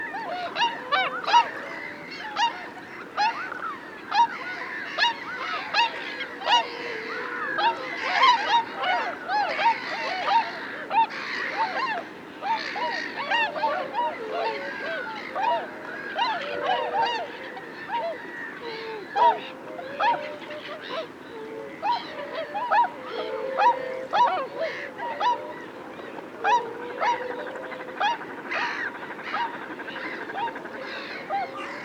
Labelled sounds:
Tundra Swan (Cygnus columbianus)
- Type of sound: call
- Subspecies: bewickii
- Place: Bērzciems, Latvia
- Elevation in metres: 0
- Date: 2008-04-05 06:39
- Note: Resting flock on water